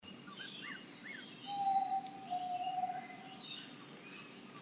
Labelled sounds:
Yellow-legged Tinamou (Crypturellus noctivagus)
- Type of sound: song
- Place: Rio Preto, Itanhaém, São Paulo, Brazil
- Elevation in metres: 20
- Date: 2016-09-09 06:30